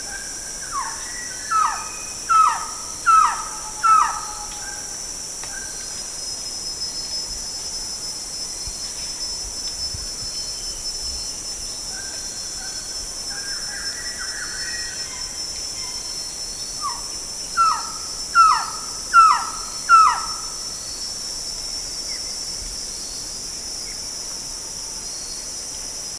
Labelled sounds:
Red-naped Trogon (Harpactes kasumba)
- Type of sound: song